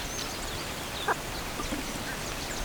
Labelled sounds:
Squacco Heron (Ardeola ralloides)
- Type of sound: call
- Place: Kilombero river (sailing on the river), near Ifakara bridge, Ulanga, Morogoro Region, Tanzania
- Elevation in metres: 245
- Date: 2019-06-29 10:50